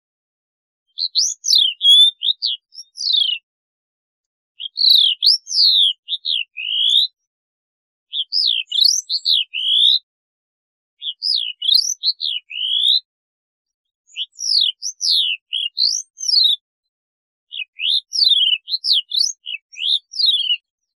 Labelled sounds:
Short-clawed Lark (Certhilauda chuana)
- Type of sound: song
- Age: adult
- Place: Botswana ?, Botswana
- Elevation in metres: 1000
- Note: this is part of a reference series of cleaned and compiled characteristic vocalizations of SCL dialects (therefore without date or exact location, but all from Botswana) used in preparation of Robert’s VII (there is 6 more CD's to upload with original recordings)